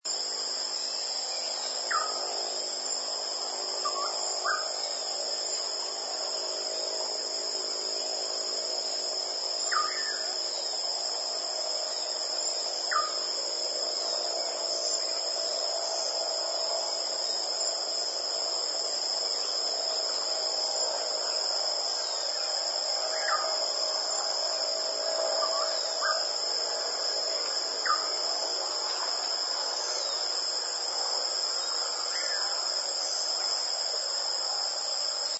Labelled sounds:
Band-tailed Nighthawk (Nyctiprogne leucopyga)
- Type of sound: song
- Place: Hamburgo, Riberalta, Beni, Bolivia
- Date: 2000-10-07